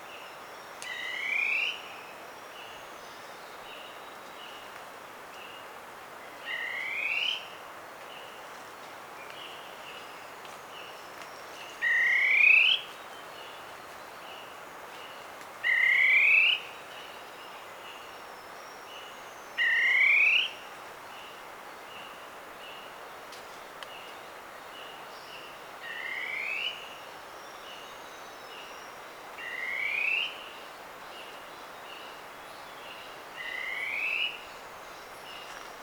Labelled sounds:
Streaked Wren-Babbler (Gypsophila brevicaudata)